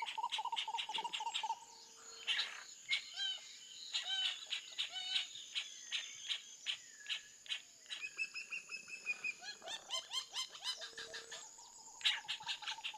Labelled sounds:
Yellow-rumped Cacique (Cacicus cela)